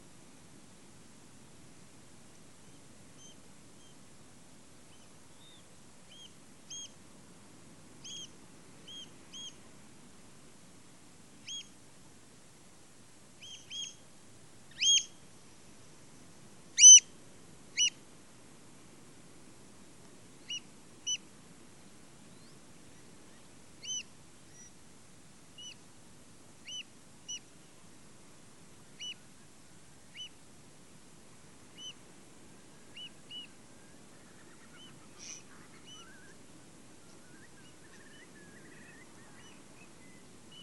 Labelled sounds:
Eurasian Oystercatcher (Haematopus ostralegus)
- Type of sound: nocturnal flight call
- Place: Tacumshin Lake (East End), County Wexford, Ireland
- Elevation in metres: 0
- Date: 2022-04-27 02:00